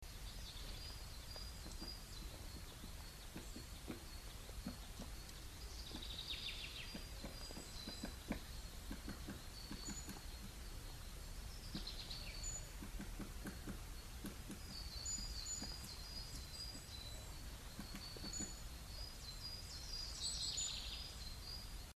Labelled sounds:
Great Spotted Woodpecker (Dendrocopos major)
- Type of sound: pecking
- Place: Königstuhl Heidelberg, Germany
- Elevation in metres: 550
- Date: 2019-02-20 11:32